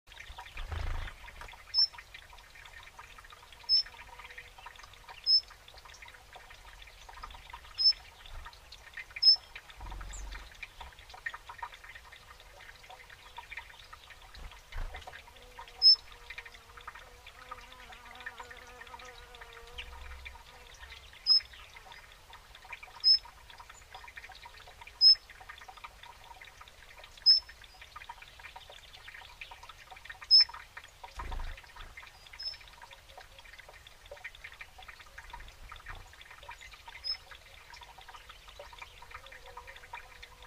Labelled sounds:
Great Tit (Parus major)
- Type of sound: call
- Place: campos de hernán perea, sierra de segura, jaén, andalucía, Spain
- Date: 2017-04-13